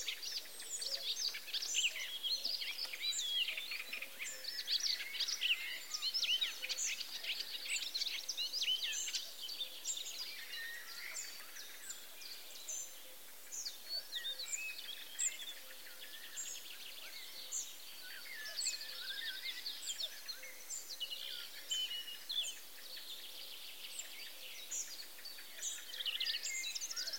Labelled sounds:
Icterine Warbler (Hippolais icterina)
- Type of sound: song